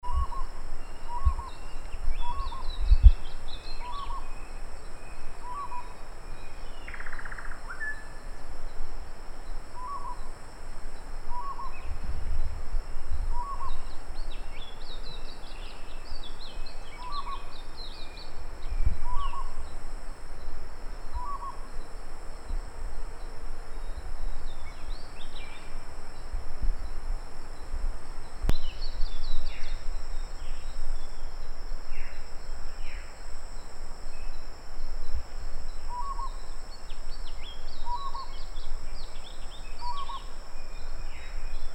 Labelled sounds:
Peaceful Dove (Geopelia placida)
- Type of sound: song
- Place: Wooroonooran, Cairns Regional, Queensland, Australia
- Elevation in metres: 360
- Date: 2010-10-12 08:30